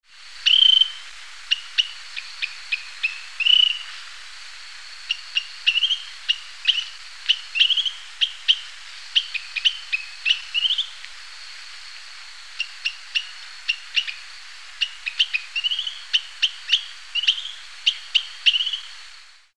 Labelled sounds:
Eared Pygmy Tyrant (Myiornis auricularis)
- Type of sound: song
- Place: PN Iguazu, Misiones, Argentina
- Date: 2000-05-29